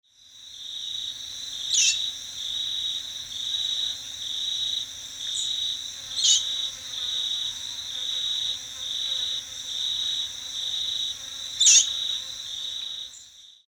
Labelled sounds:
Bay-headed Tanager (Tangara gyrola)
- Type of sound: call
- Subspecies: catharinae
- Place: Zamora-Chinchipe: Chito, Ecuador
- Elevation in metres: 1000
- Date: 2001-05-27 15:45